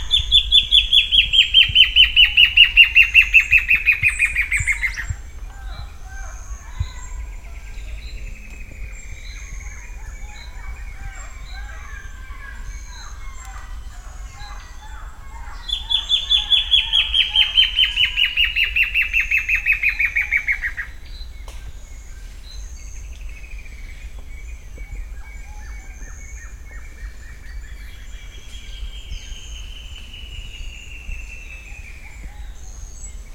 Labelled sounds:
Ash-breasted Antbird (Myrmoborus lugubris)
- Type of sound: song
- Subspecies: stictopterus
- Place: Anavilhanas NP, Novo Airão, Amazonas, Brazil
- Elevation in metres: 10
- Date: 2016-11-09 07:00
- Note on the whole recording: Tall igopo-forest in a river island